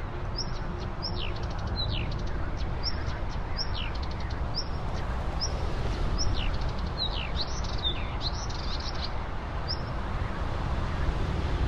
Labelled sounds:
Blyth's Reed Warbler (Acrocephalus dumetorum)
- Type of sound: song